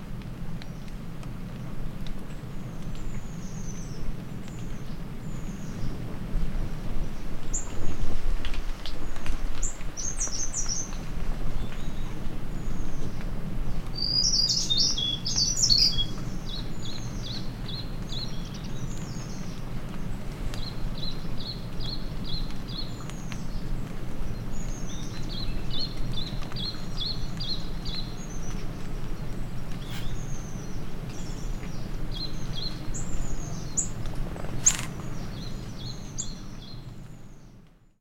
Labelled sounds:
Himalayan Shortwing (Brachypteryx cruralis)
- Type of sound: song